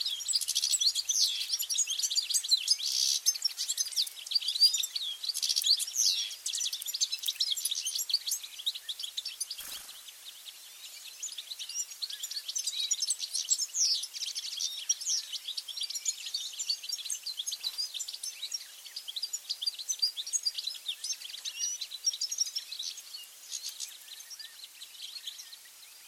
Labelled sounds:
European Goldfinch (Carduelis carduelis)